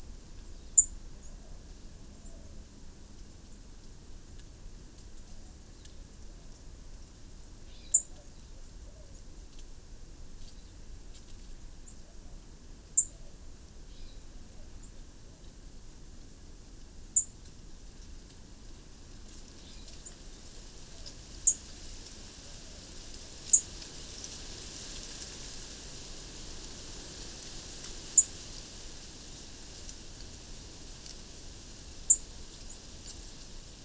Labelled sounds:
Orange-crowned Warbler (Leiothlypis celata)
- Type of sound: call
- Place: San Augustin Etla, camino al bosque, Mexico
- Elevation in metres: 1900
- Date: 2018-01-17 07:30